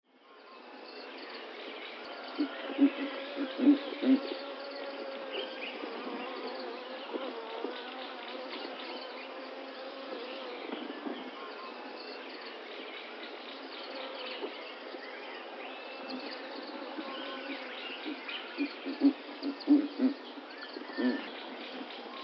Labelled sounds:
Verreaux's Eagle-Owl (Bubo lacteus)
- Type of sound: call
- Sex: male
- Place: Gwassi Hills (western foothills), Nyanza, Kenya
- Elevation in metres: 1100
- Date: 2015-10-31 08:30
- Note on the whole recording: Male and female calling together from humid riverine woodland/forest along the lakeshore